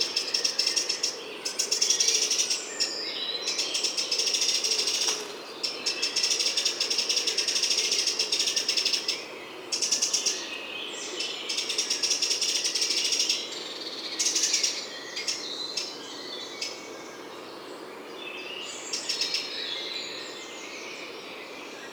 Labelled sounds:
Eurasian Wren (Troglodytes troglodytes)
- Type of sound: alarm call